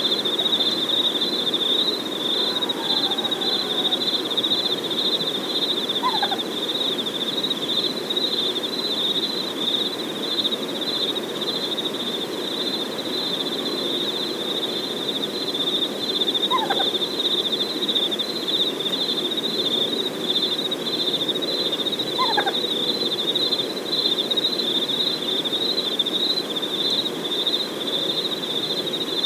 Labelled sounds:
Western Screech Owl (Megascops kennicottii)